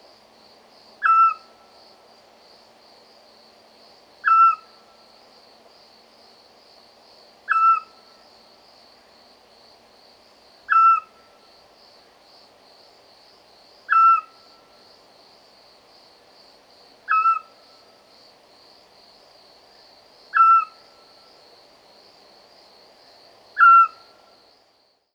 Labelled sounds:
Eurasian Scops Owl (Otus scops)
- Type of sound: song